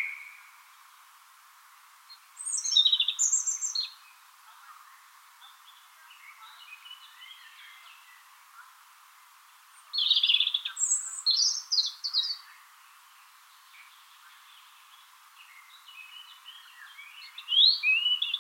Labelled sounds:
Song Thrush (Turdus philomelos)
- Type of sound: song